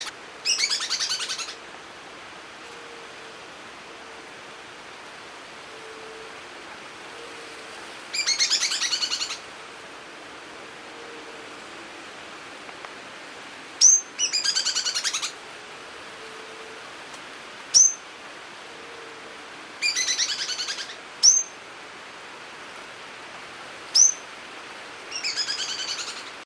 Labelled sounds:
White-shouldered Fire-eye (Pyriglena leucoptera)
- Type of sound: call
- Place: Araranguá, Araranguá, Santa Catarina, Brazil
- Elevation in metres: 10
- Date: 2011-08-20 08:00